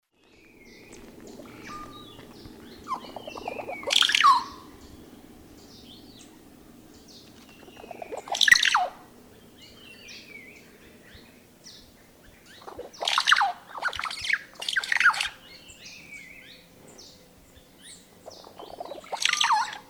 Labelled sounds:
Russet-backed Oropendola (Psarocolius angustifrons)
- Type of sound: song
- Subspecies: angustifrons
- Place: Napo: 'Cabañas San Isidro', 1-2 km SW Cosanga, Ecuador
- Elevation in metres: 2050